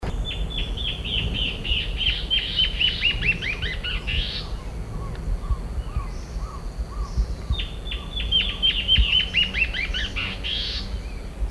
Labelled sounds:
Peruvian Warbling Antbird (Hypocnemis peruviana)
- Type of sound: call, song
- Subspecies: saturata
- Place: Orellana: 'Maxus' road km 37 (27 km SSE Pompeya), Ecuador
- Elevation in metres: 250
- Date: 1994-07-14